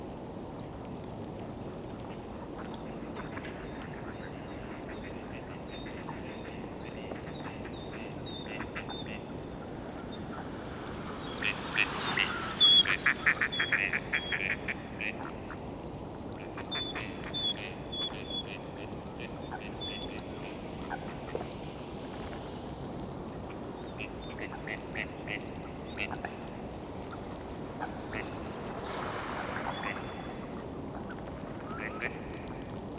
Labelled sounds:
Gadwall (Mareca strepera)
- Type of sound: call, flight call
- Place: Villeneuve-d'Ascq, Nord, Hauts-de-France, France
- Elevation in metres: 20
- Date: 2021-02-08 06:27
- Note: Soundtrap by the shore. Snowy day